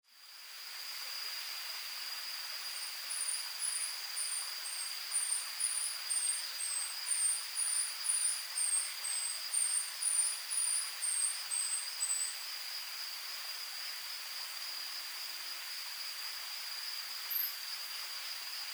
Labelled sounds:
Olive-striped Flycatcher (Mionectes olivaceus)
- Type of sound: song
- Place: RNA Arrierito Antioqueño, Anorí, Antioquia, Colombia
- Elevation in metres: 1400
- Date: 2017-01-23 17:09